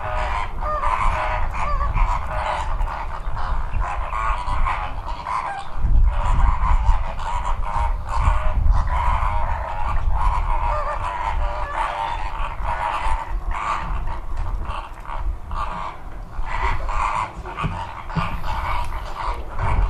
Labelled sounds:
Greater Flamingo (Phoenicopterus roseus)
- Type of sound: call